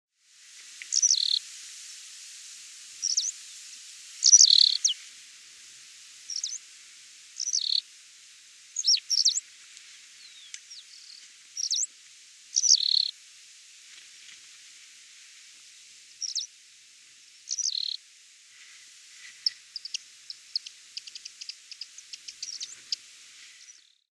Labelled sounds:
Hellmayr's Pipit (Anthus hellmayri)
- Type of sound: song
- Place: El Infiernillo pass north of Tafi del Valle, Tucuman, Argentina
- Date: 2013-10-13 08:00